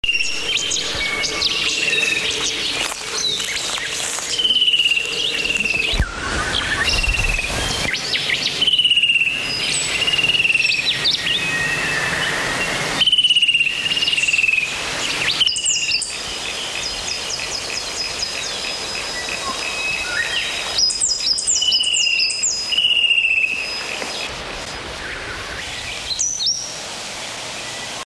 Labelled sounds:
Fan-tailed Cuckoo (Cacomantis flabelliformis)
- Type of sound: song
- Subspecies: flabelliformis
- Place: Wollemi National Park (near Nullo Mountain), New South Wales, Australia
- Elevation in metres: 650
- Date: 1988-10-22 08:30